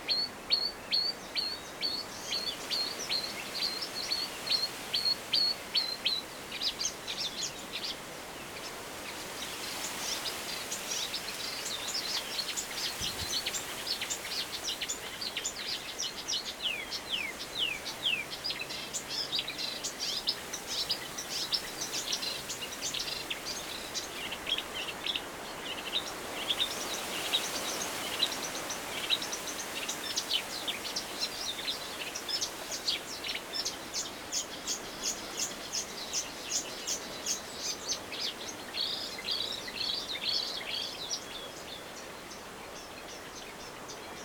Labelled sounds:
Marsh Warbler (Acrocephalus palustris)
- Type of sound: song